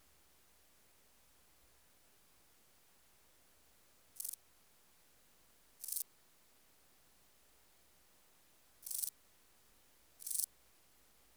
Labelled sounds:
Common Straw Grasshopper (Euchorthippus declivus)
- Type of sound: calling song